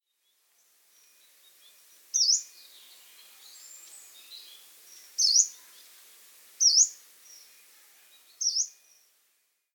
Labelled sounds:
Yellow-browed Warbler (Phylloscopus inornatus)
- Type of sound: call
- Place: Schiermonnikoog, Schiermonnikoog, Friesland, Netherlands
- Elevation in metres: 0
- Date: 2020-09-27 16:30